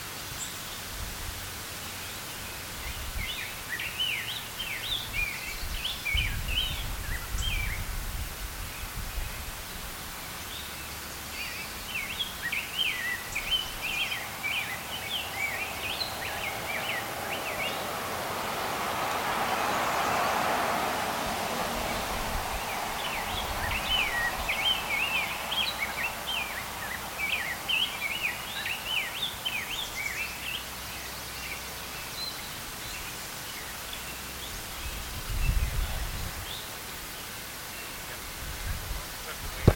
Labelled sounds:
Rose-breasted Grosbeak (Pheucticus ludovicianus)
- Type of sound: song